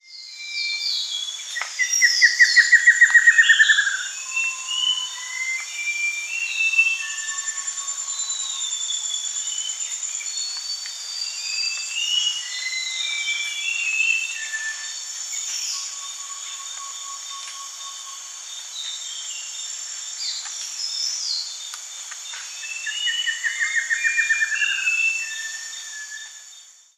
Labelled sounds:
Scarlet-rumped Trogon (Harpactes duvaucelii)
- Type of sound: song
- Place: Johor, Panti Forest Reserve, Malaysia
- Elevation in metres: 10